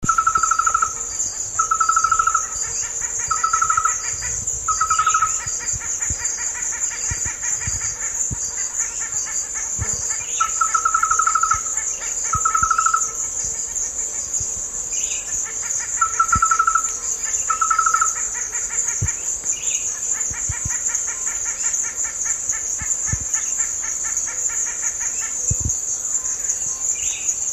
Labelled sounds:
Green Tinkerbird (Pogoniulus simplex)
- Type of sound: song
- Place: Arabuko-Sokoke Forest (northern part), Kenya
- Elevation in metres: 0
- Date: 2011-12-03 07:00